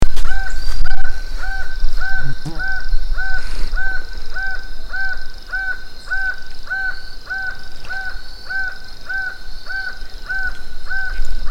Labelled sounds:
Laughing Falcon (Herpetotheres cachinnans)
- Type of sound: call
- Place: Reserva Ecológica de Guapi Açu (REGUA), RJ, Brazil
- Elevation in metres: 30
- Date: 2014-08-06 10:11
- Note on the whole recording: Extended cut of nearly full session of call sequence from bird ~75m from mic up revegetating hillside in midstory near wetlands trail. A bit of handling noise. Signal amplified several dB. Bird faces toward and away from mic, resulting in varying signal quality